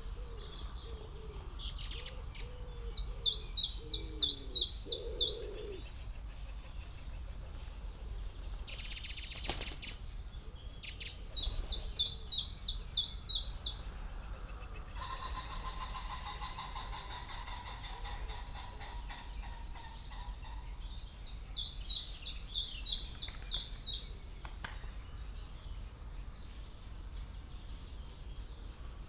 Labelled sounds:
Common Chiffchaff (Phylloscopus collybita)
- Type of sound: song